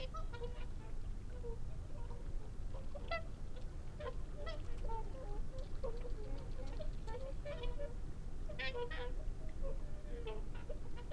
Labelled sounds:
Whooper Swan (Cygnus cygnus)